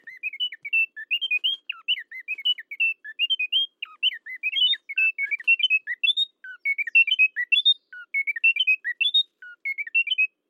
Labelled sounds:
Munchique Wood Wren (Henicorhina negreti)
- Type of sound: song
- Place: PNN Tatamá - Cerro Montezuma, Colombia
- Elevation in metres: 2400
- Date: 2017-01-15 07:00